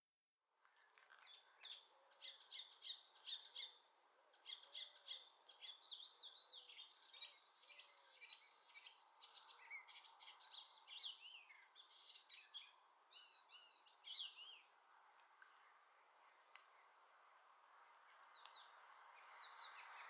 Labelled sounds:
Icterine Warbler (Hippolais icterina)
- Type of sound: song
- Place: Sint-Michielsgestel, Sint-Michielsgestel, Noord-Brabant, Netherlands
- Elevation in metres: 10
- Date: 2021-07-18 06:50